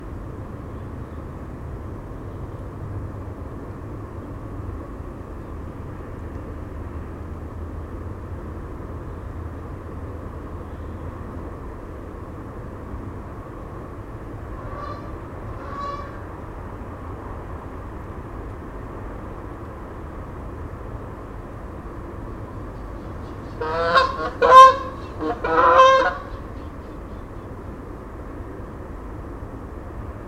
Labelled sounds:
Canada Goose (Branta canadensis)
- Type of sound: nocturnal flight call
- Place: Great Britain (near Shirley), West Midlands, England, United Kingdom
- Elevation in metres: 130
- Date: 2020-03-15 19:00
- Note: Unmodified recording taken during a nocmig sound recording session overnight 15/16 March in a suburban garden location